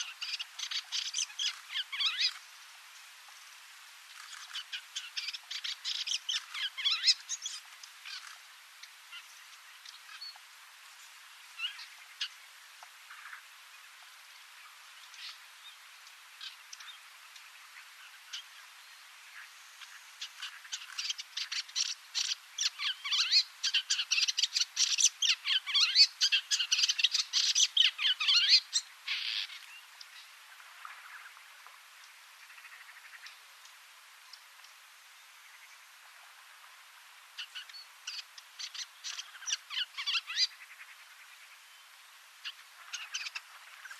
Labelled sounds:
Eastern Olivaceous Warbler (Iduna pallida)
- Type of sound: song
- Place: Golestan, Iran
- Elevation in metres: -10
- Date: 2019-04-24 15:30